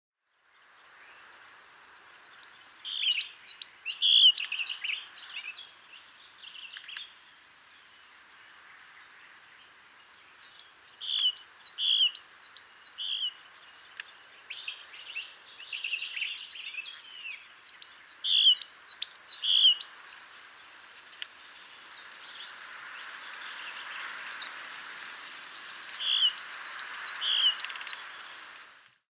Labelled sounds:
Golden-breasted Bunting (Emberiza flaviventris)
- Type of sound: song
- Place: Kurisa Moya, Tzaneen, Limpopo, South Africa
- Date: 2013-02-05 15:00